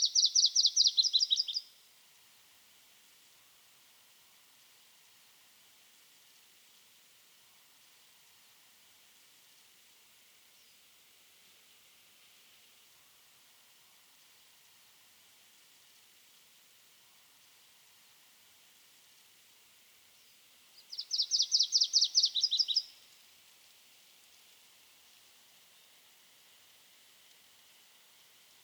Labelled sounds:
Virginia's Warbler (Leiothlypis virginiae)
- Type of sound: song